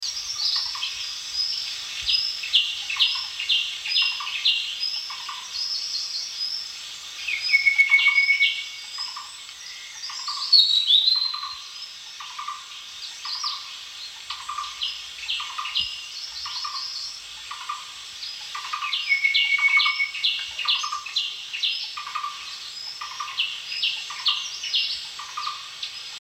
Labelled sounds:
Clicking Shrike-babbler (Pteruthius intermedius)
- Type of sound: song
- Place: Deo Nui San, Vietnam
- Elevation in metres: 1500